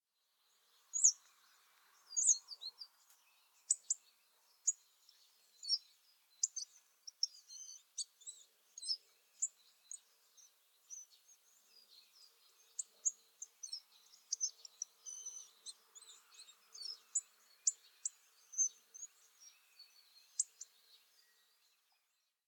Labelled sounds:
Hawfinch (Coccothraustes coccothraustes)
- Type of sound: song
- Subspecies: coccothraustes
- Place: Niderholz, Marthalen ZH, Switzerland
- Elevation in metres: 380
- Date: 2010-02-25 08:00